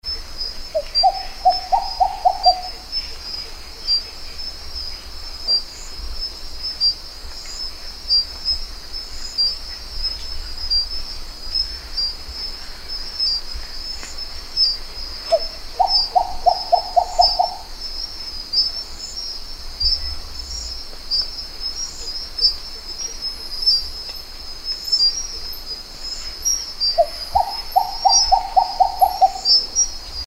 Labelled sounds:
Malagasy Coucal (Centropus toulou)
- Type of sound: call
- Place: Ankarafantsika National Park, Mahajanga Province, Madagascar
- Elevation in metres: 110
- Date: 2013-12-04 09:00